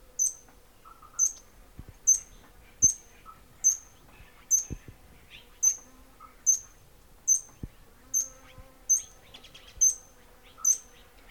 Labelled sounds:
Blue-throated Mountaingem (Lampornis clemenciae)
- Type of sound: song